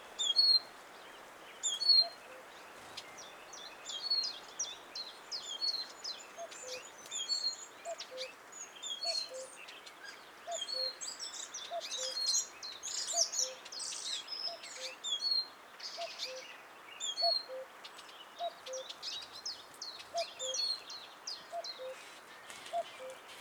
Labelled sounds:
Eurasian Siskin (Spinus spinus)
- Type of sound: call